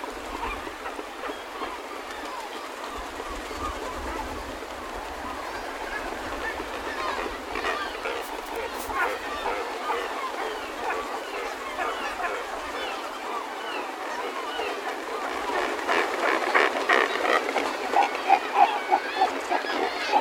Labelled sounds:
European Shag (Gulosus aristotelis)
- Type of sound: call